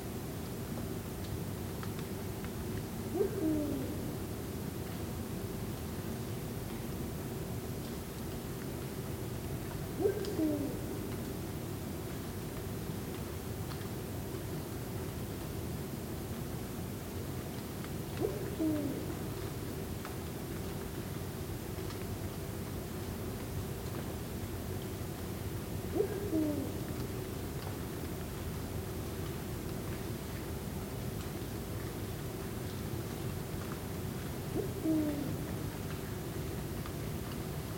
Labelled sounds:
Eurasian Eagle-Owl (Bubo bubo)
- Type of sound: song